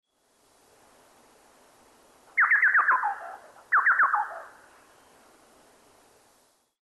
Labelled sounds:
Chucao Tapaculo (Scelorchilus rubecula)
- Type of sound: call
- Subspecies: rubecula
- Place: Parque Nacional Lanin (Lago Quillen), Neuquen, Argentina
- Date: 2004-01-03